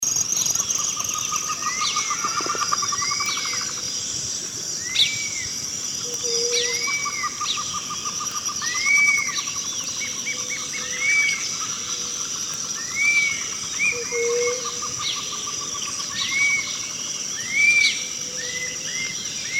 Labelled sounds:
Ochraceous Attila (Attila torridus)
- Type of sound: song
- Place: Manabí: Río Ayampe, Ecuador
- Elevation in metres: 25
- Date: 1990-12-29 06:02